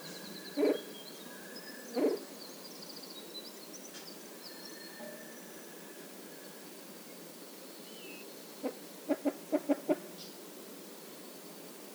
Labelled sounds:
Spruce Grouse (Canachites canadensis)